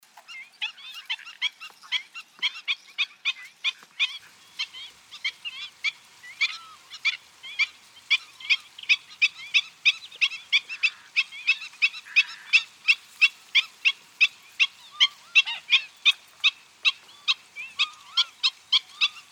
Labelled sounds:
Black-winged Stilt (Himantopus himantopus)
- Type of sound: call
- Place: Versailleux, Ain, Auvergne-Rhône-Alpes, France
- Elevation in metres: 280
- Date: 2014-07-14 21:00